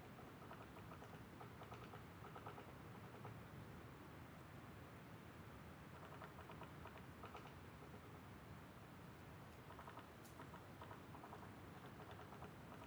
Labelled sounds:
Lesser Spotted Woodpecker (Dryobates minor)
- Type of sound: foraging sound